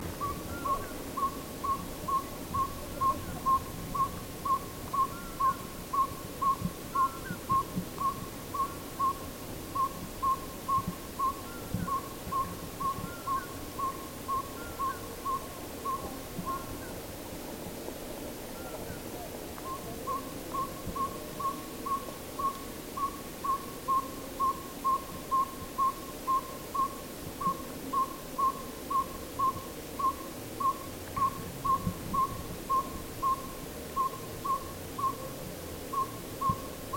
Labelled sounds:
Northern Saw-whet Owl (Aegolius acadicus)
- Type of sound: call
- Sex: male
- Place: Glendora Ridge Road mile 10.4, San Gabriel Mountains, Los Angeles County, California, United States
- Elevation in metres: 1300
- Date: 2016-03-19 20:11
- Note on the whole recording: Male advertising calls. Recorded on a north-facing slope with canyon live oak, California bay, bigcone Douglas-fir, incense cedar, and chaparral. A common poorwill and human sounds are also audible in the background. Equipment: Sony PCM-M10, Sennheiser ME62, and a Telinga 22 inch dish. Modifications to the file: cropped